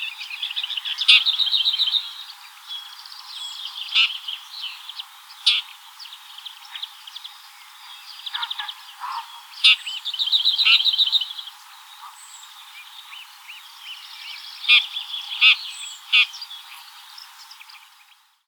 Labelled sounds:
Red-backed Shrike (Lanius collurio)
- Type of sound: alarm call